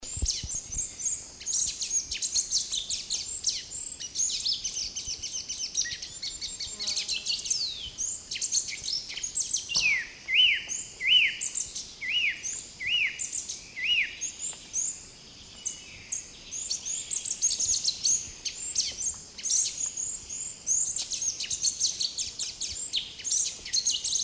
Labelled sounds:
Ochre-breasted Tanager (Chlorothraupis stolzmanni)
- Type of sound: song
- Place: 20km NNE Pedro Vicente Maldonado, Imbabura, Ecuador
- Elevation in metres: 500
- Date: 1997-07-15 06:10